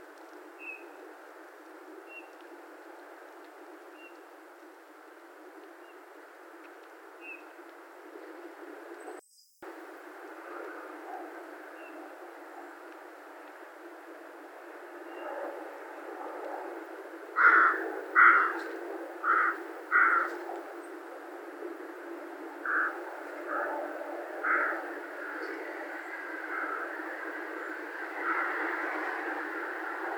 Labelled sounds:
Eurasian Bullfinch (Pyrrhula pyrrhula)
- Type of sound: call